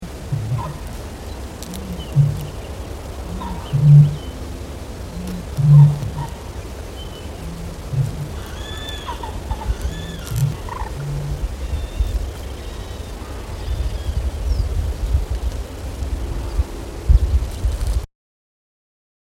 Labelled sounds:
Eurasian Bittern (Botaurus stellaris)
- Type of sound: song
- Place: Great Britain (near Dunwich), Suffolk, England, United Kingdom
- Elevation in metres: 10
- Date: 2021-04-19 20:30
- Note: Recording edited to remove extraneous noise from people near me. Reedbed habitat. Dusk. Clear sound but distant and low level